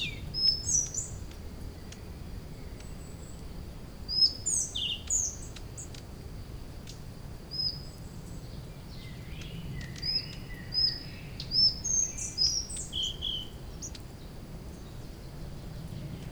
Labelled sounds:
Collared Flycatcher (Ficedula albicollis)